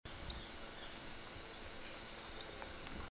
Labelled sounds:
Red-chinned Lorikeet (Vini rubrigularis)
- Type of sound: flight call
- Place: New Ireland, Bismarck Archipelago, Papua New Guinea
- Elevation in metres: 800
- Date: 2008-09-07 09:00